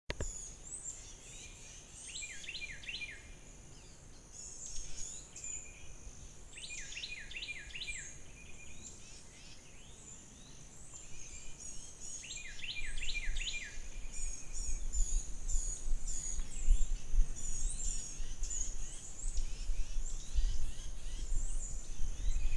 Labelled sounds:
Carolina Wren (Thryothorus ludovicianus)
- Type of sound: song
- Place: Joe Kurz WMA (Lodge and vicinity), Georgia, United States
- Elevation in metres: 220
- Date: 2017-05-27 11:00